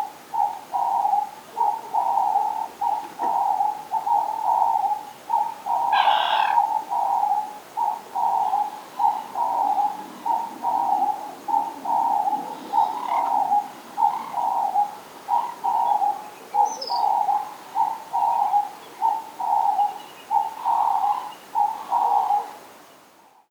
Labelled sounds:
Ring-necked Dove (Streptopelia capicola)
- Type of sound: call